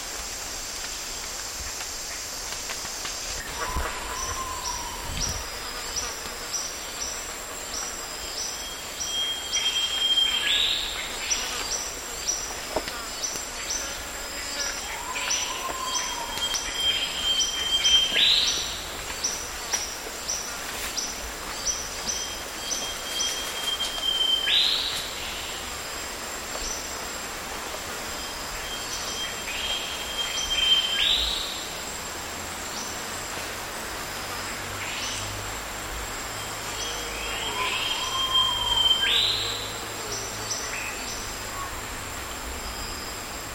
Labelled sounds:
Drab Whistler (Pachycephala griseonota)
- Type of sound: song